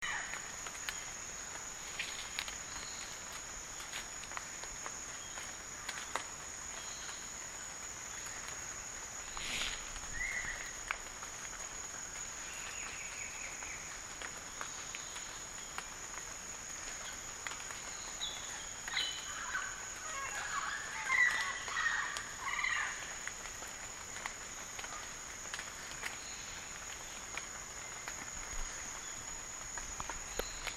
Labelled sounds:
Southern Mealy Amazon (Amazona farinosa)
- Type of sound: call
- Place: Darién Province, Panama
- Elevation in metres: 500
- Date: 2019-12-13 07:00